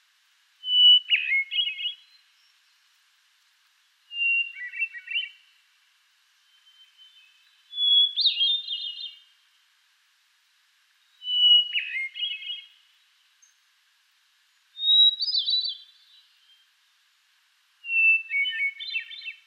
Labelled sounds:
Hermit Thrush (Catharus guttatus)